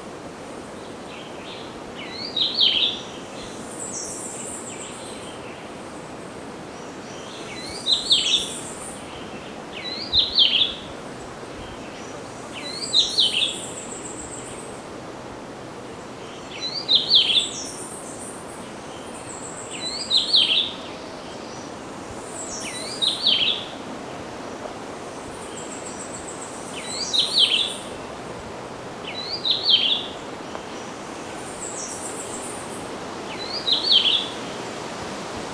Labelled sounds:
Puerto Rican Vireo (Vireo latimeri)
- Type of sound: song